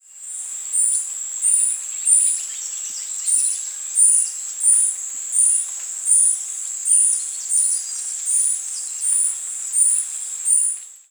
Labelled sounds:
Blue-chinned Sapphire (Chlorestes notata)
- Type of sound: song
- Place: Roura, Beauséjour, French Guiana
- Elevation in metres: 110
- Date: 2020-06-12 18:00